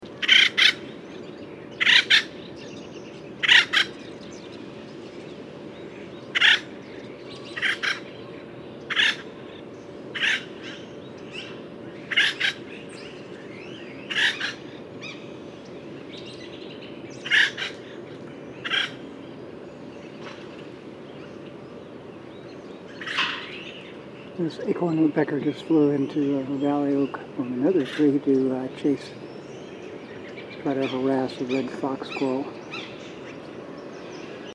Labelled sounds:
Acorn Woodpecker (Melanerpes formicivorus)
- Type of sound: alarm call, call
- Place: Ancil Hoffmann Park, Sacramento County, California, United States
- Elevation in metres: 20
- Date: 2015-02-05 10:03